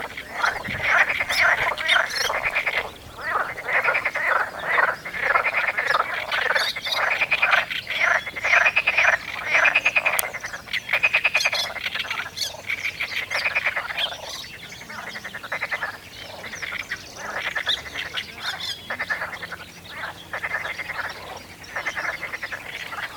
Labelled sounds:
Great Reed Warbler (Acrocephalus arundinaceus)
- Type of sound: song